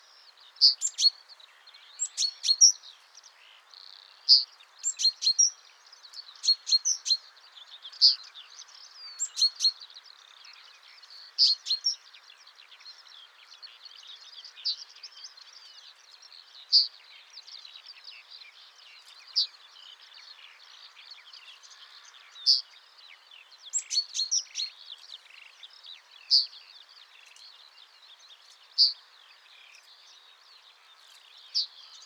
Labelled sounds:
Yellowhammer (Emberiza citrinella)
- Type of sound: alarm call, buzz, call, flight call, various calls
- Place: Davron, Yvelines, Île-de-France, France
- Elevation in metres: 110
- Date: 2020-04-18 07:00